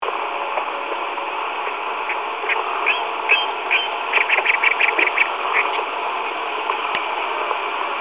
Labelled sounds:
Clamorous Reed Warbler (Acrocephalus stentoreus)
- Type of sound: call
- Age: adult
- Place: Nyaungshwe (near Intha), Taunggyi, Shan, Myanmar
- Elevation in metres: 900
- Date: 2007-03-18 13:00